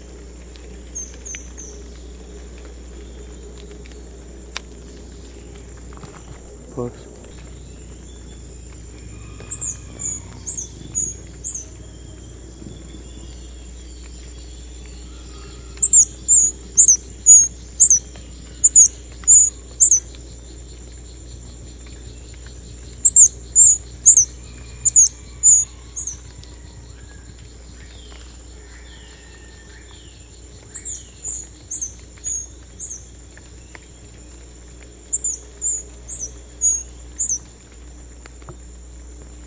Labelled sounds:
Rufous-tailed Hummingbird (Amazilia tzacatl)
- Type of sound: song